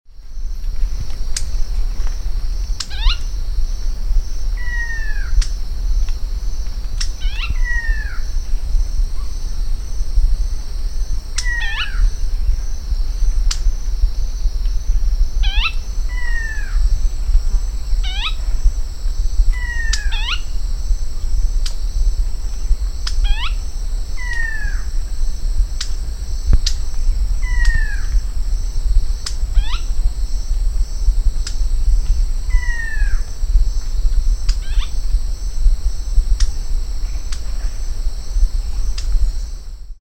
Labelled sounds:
Ruddy Spinetail (Synallaxis rutilans)
- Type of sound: call?
- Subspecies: amazonica
- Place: ARCC, Madre de Dios, Peru
- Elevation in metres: 150
- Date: 2009-07-29 09:55
- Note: Switched to normal song after playback; had black throat patch